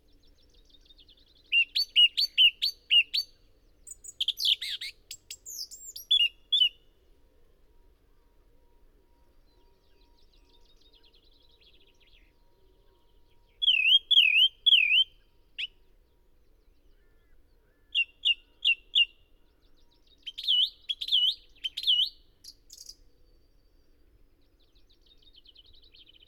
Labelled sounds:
Song Thrush (Turdus philomelos)
- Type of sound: song